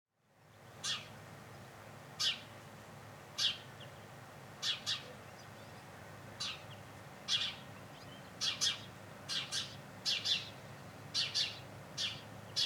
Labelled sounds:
House Sparrow (Passer domesticus)
- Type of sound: alarm call
- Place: Cordes-sur-Ciel, Tarn, Occitanie, France
- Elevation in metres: 280
- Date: 2022-01-29 09:30